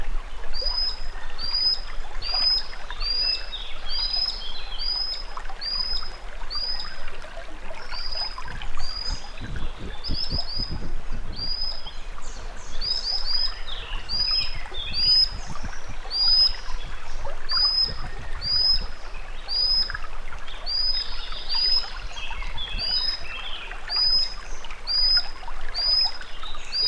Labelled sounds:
Common Sandpiper (Actitis hypoleucos)
- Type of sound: alarm call
- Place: Gmina Komańcza (near Darow), sanocki, Województwo podkarpackie, Poland
- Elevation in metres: 420
- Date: 2018-05-29 18:20